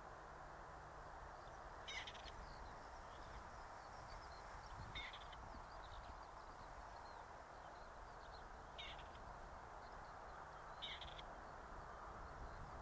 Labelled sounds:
Grey Partridge (Perdix perdix)
- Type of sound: song